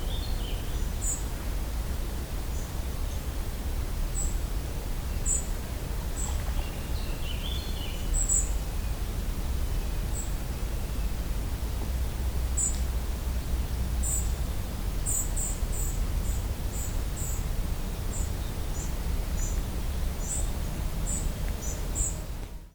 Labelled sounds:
Spotted Flycatcher (Muscicapa striata)
- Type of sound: call